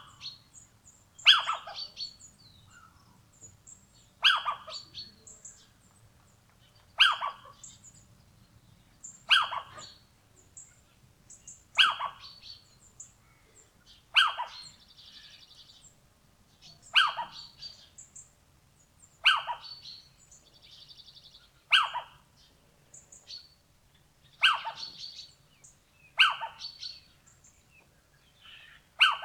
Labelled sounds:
Little Owl (Athene noctua)
- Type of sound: call